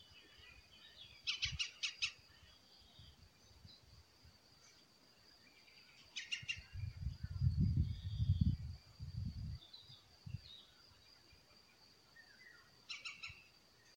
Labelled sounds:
European Green Woodpecker (Picus viridis)
- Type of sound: call
- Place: Lapovci, Općina Trnava, Osječko-baranjska županija, Croatia
- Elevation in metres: 150
- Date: 2021-05-08 09:30